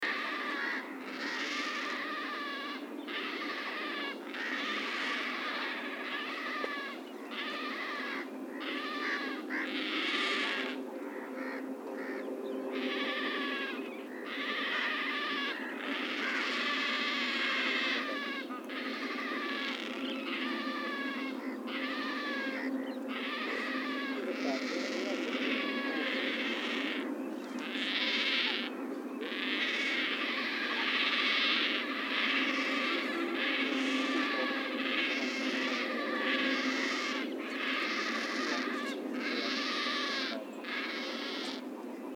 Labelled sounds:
Painted Stork (Mycteria leucocephala)
- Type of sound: begging call, call
- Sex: female, male
- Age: juvenile
- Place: Sultanpur Bird Sanctuary, India
- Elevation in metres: 220
- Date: 2013-01-20 08:15
- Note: Recording of a group of birds, including adults and juveniles, at a nesting site at the edge of the lake